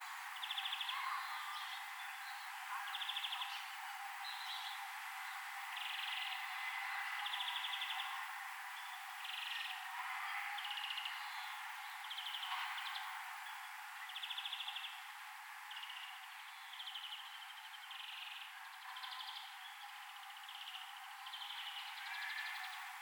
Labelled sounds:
European Greenfinch (Chloris chloris)
- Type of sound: call, song
- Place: Bobingen / Schwettinger -in Bayern, Germany
- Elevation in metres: 516
- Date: 2021-02-18